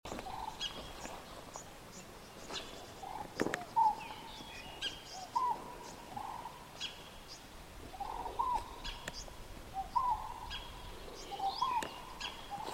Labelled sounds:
Streak-throated Woodpecker (Picus xanthopygaeus)
- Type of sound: call
- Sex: female
- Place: Tmat Boey, Preah Vihear Province, Cambodia
- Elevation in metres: 70
- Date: 2015-02-18 08:00
- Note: Reminded me very much of the "pic" call of Great Spotted Woodpecker